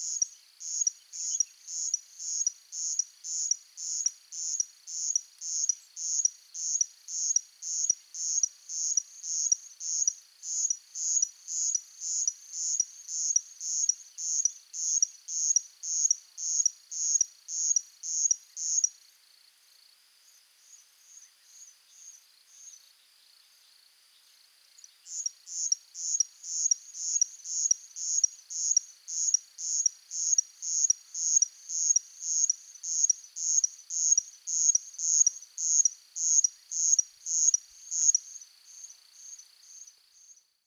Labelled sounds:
Russet Bush Warbler (Locustella mandelli)
- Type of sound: song